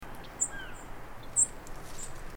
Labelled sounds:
White-crowned Sparrow (Zonotrichia leucophrys)
- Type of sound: flight call
- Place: Swan Lake, Victoria, Vancouver Island, BC, Canada
- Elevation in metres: 30
- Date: 2012-09-09 07:47
- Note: immature Recorded on a Marantz PMD661 recorder using a Sennheiser ME66 microphone